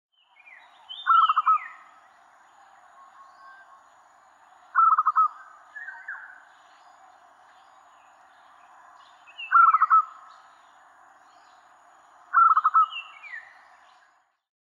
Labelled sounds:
Zebra Dove (Geopelia striata)
- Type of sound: song
- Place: Kuala Selangor, Selangor, Malaysia
- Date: 2014-06-09 08:30